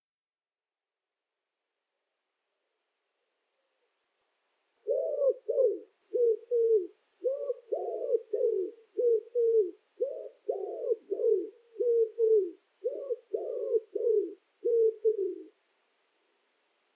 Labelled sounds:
Common Wood Pigeon (Columba palumbus)
- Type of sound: song
- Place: Ainay-le-Vieil, Cher, Centre, France
- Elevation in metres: 170
- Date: 2015-07-17 13:44